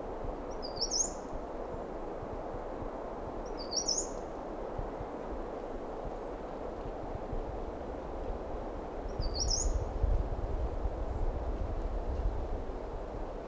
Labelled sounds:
Cabanis's Wren (Cantorchilus modestus)
- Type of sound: song